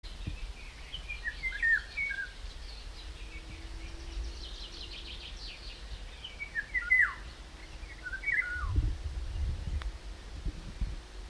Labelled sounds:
Eurasian Golden Oriole (Oriolus oriolus)
- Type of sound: song
- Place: Eğirdir, Eğirdir, Isparta, Turkey
- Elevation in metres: 900
- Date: 2018-05-19 10:30